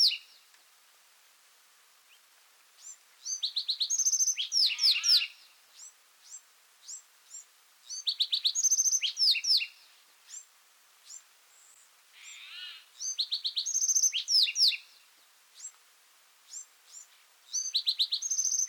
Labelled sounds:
Bewick's Wren (Thryomanes bewickii)
- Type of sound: song